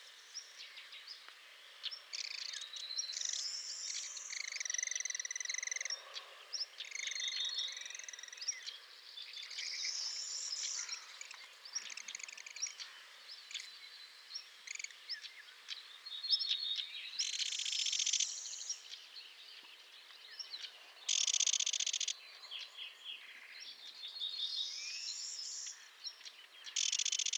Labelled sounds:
Spectacled Warbler (Curruca conspicillata)
- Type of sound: alarm call, call, flight call, song
- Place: Puimoisson, Alpes-de-Haute-Provence, Provence-Alpes-Côte d'Azur, France
- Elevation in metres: 650
- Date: 2018-06-17 06:30